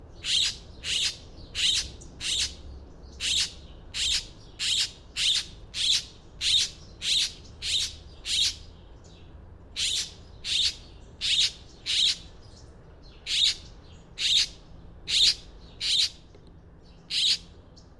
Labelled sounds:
Woodhouse's Scrub Jay (Aphelocoma woodhouseii)
- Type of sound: call
- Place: Mx, Distrito Federal, Lomas de Bezares, Calle Colina, Mexico
- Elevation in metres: 2400
- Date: 2015-11-11 08:30